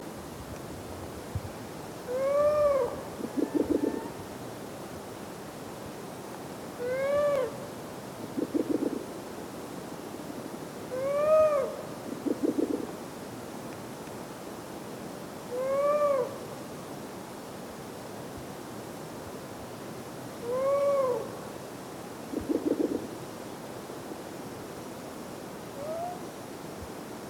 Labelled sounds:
Tawny-browed Owl (Pulsatrix koeniswaldiana)
- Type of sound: call, song
- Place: Itatiaia National Park, Rio de Janeiro, Brazil
- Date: 2004-07-29 06:00
- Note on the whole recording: ID certainty 100%. (Archiv. tape 326 side A track 1 seq. B)